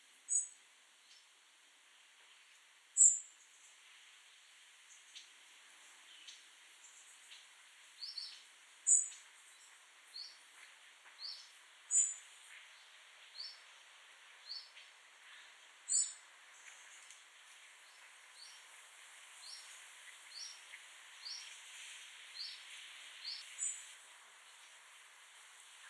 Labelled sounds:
European Robin (Erithacus rubecula)
- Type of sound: call, sharp call
- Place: Trappes, Yvelines, Île-de-France, France
- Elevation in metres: 160
- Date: 2017-09-10 07:30